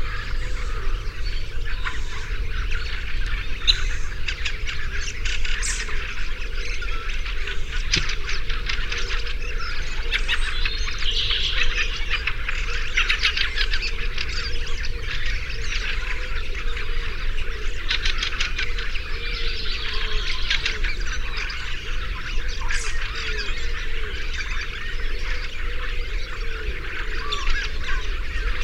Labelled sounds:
Fieldfare (Turdus pilaris)